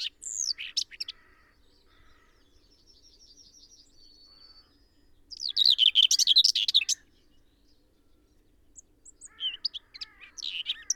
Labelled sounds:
Common Whitethroat (Curruca communis)